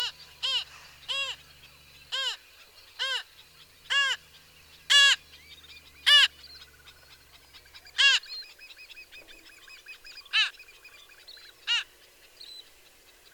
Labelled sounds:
Black Skimmer (Rynchops niger)
- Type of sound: call, flight call
- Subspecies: niger
- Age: adult
- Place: Paredones, Ahome, Sinaloa, Mexico
- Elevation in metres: 0
- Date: 2020-07-06 07:00